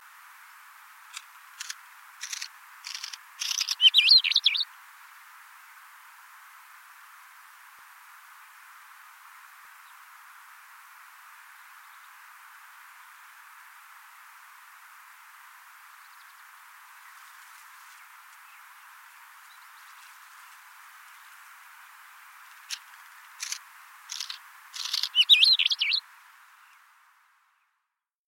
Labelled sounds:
Northern Wheatear (Oenanthe oenanthe)
- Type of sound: song
- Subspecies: oenanthe
- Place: Innertkirchen, Oberhasli, Bern, Switzerland
- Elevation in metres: 1900
- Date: 2017-05-28 08:00
- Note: songflight